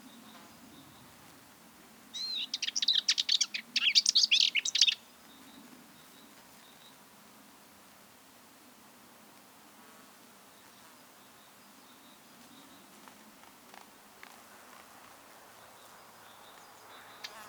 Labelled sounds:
Subalpine Warbler (Sylvia cantillans)
- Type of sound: song